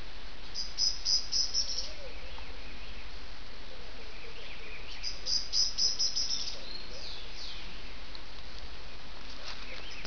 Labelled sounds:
Pallid Spinetail (Cranioleuca pallida)
- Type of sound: song
- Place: Rio Bonito de Baixo - Nova Friburgo - RJ, Brazil
- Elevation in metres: 850
- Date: 2014-10-18 09:30